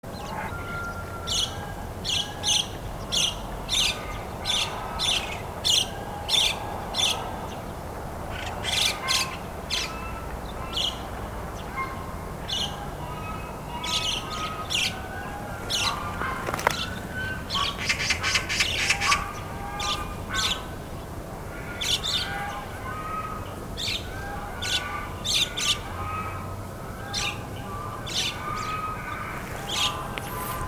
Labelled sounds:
White-cheeked Starling (Spodiopsar cineraceus)
- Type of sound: call
- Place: Sibirtsevo, Chernigovskiy rayon, Primorskiy kray, Russian Federation
- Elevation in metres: 70
- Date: 2015-04-24 09:00